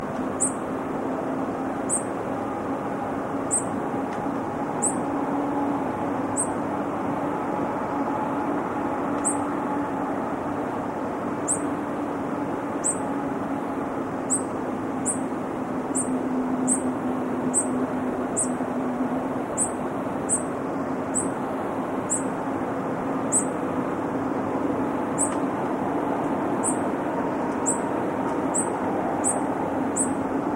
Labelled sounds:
Common Smoky Honeyeater (Melipotes fumigatus)
- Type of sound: song
- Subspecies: goliathi
- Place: Tembagapura, Freeport, Papua, Indonesia
- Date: 2002-04-15 06:47